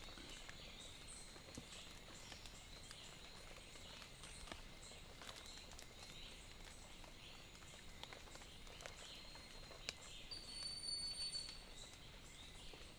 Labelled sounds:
Broad-winged Hawk (Buteo platypterus)
- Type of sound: call